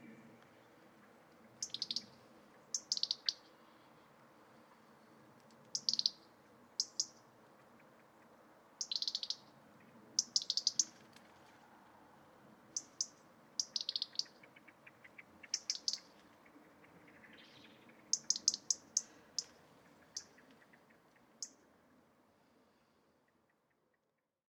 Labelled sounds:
European Robin (Erithacus rubecula)
- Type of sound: call